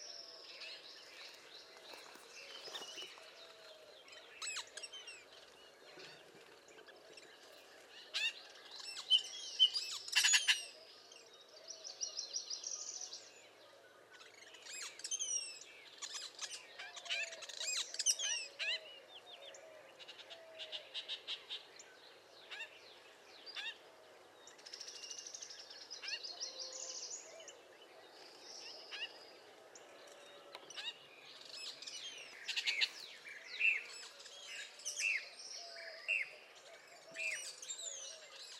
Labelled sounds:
Rose-throated Becard (Pachyramphus aglaiae)
- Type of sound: call